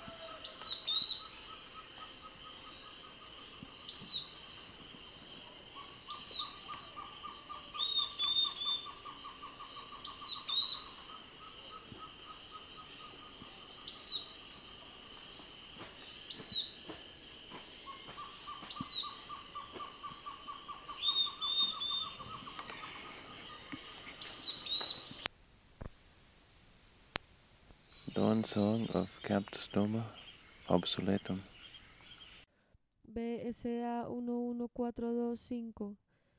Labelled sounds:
Southern Beardless Tyrannulet (Camptostoma obsoletum)